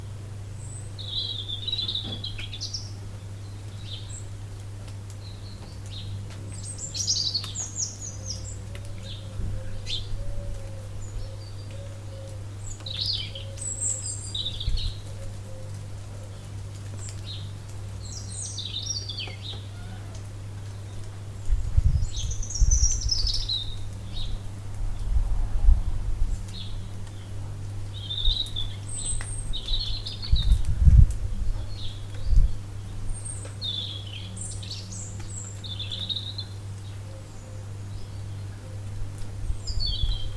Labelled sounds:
European Robin (Erithacus rubecula)
- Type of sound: song
- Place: Roosendaal, Roosendaal, Noord-Brabant, Netherlands
- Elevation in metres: 10
- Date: 2020-08-30 10:07